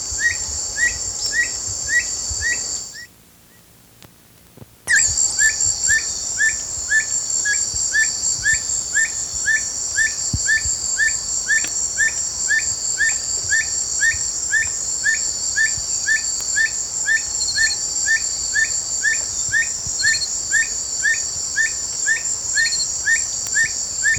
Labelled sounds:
Black Bushbird (Neoctantes niger)
- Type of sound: song